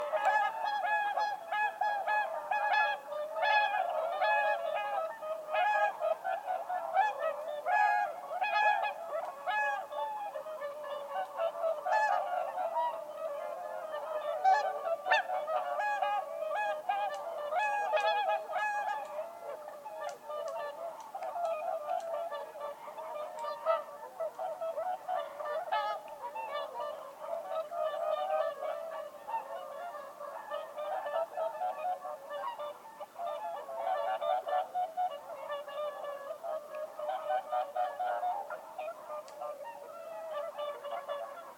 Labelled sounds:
Whooper Swan (Cygnus cygnus)
- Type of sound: alarm call, call
- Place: Gmina Przemków (near Przemków), polkowicki, Województwo dolnośląskie, Poland
- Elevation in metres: 130
- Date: 2019-12-22 16:40
- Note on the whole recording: fish pond, c.a. 100 birds on the water